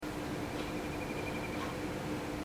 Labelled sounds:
Little Grebe (Tachybaptus ruficollis)
- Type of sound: nocturnal flight call
- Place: Nantes, Loire-Atlantique, Pays de la Loire, France
- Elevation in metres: 40
- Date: 2021-03-23 21:30
- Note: I think a shorebird. But which one ? Eurasian Wimbrel, Ostreycacther, Plover or others